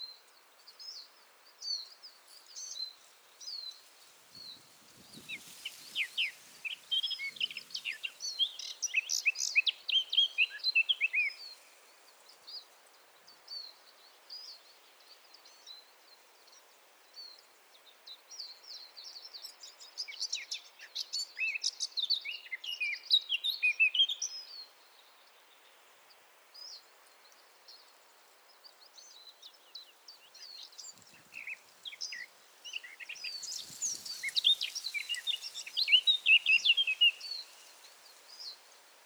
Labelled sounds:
Eurasian Blackcap (Sylvia atricapilla)
- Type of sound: song